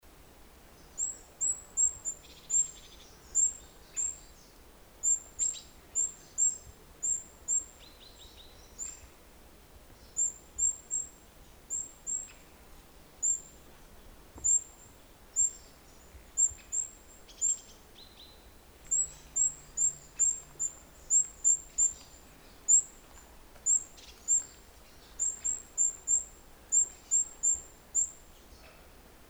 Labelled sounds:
Goldcrest (Regulus regulus)
- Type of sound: call
- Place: Borjomi-Kharagauli Natonial Park, Georgia
- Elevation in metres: 2000
- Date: 2014-09-27 13:00
- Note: Habitat: mountain coniferous forest